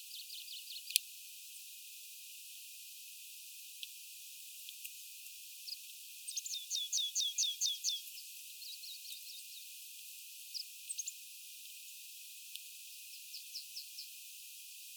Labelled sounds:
White-capped Bunting (Emberiza stewarti)
- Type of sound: song